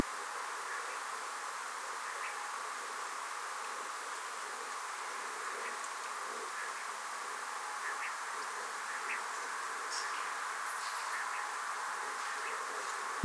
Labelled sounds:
Common Quail (Coturnix coturnix)
- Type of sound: flight call
- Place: Maarn, Utrechtse Heuvelrug, Utrecht, Netherlands
- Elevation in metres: 10
- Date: 2019-05-16 00:30